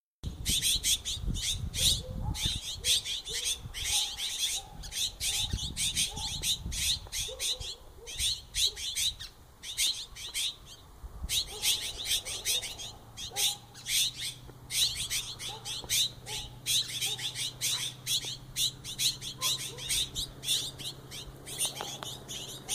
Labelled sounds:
Mexican Jay (Aphelocoma wollweberi)
- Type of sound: call
- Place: Silver City, Grant County, New Mexico, United States
- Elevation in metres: 2200
- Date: 2015-12-27 16:00